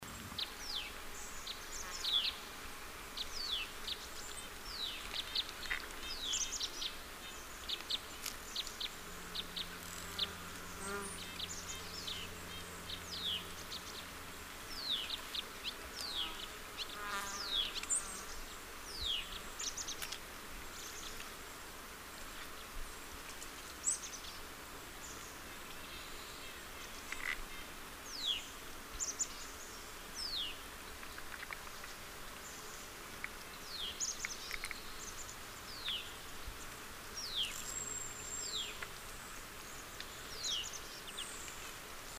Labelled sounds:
Hutton's Vireo (Vireo huttoni)
- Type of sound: song
- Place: Rocky Point Bird Observatory, Metchosin, Vancouver Island, BC, Canada
- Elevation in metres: 0
- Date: 2014-08-01 08:55